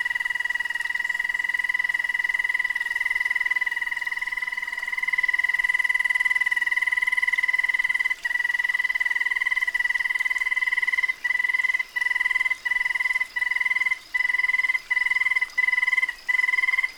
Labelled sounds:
Tatama Tapaculo (Scytalopus alvarezlopezi)
- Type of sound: song